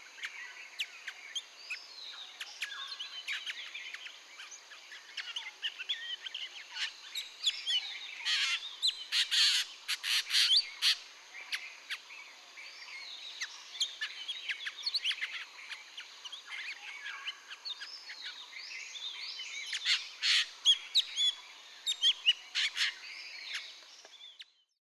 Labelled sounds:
Black Drongo (Dicrurus macrocercus)
- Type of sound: song